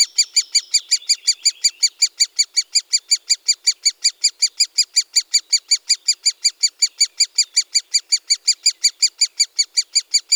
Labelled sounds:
Great Spotted Woodpecker (Dendrocopos major)